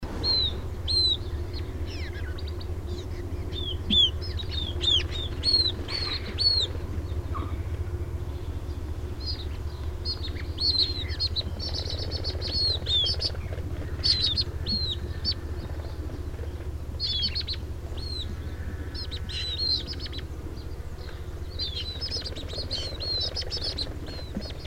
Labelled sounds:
Ground Tit (Pseudopodoces humilis)
- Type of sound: call
- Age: juvenile
- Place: Chaka, Qinghai, China
- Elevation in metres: 3100
- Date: 2017-07-13 08:00
- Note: Calls of juveniles and adult